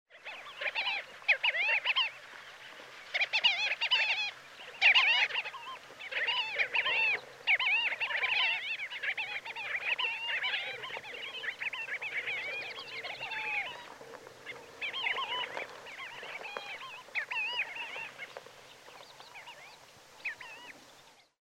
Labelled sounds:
Namaqua Sandgrouse (Pterocles namaqua)
- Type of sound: call
- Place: P2250, Tangua, Western Cape, South Africa
- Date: 2017-09-19 09:00